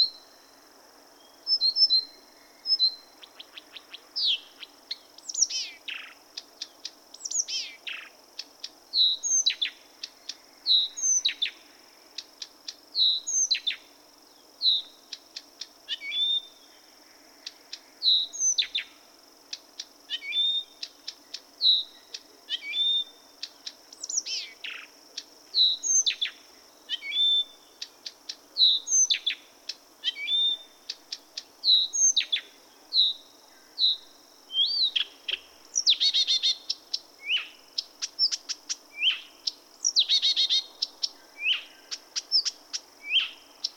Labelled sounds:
Blyth's Reed Warbler (Acrocephalus dumetorum)